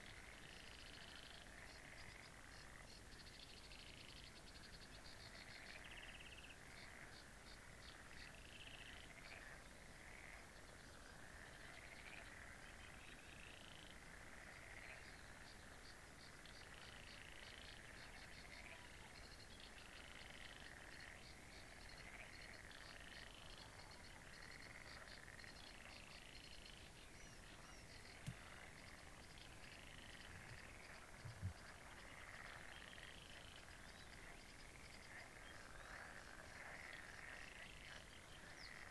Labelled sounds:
Baillon's Crake (Zapornia pusilla)
- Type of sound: song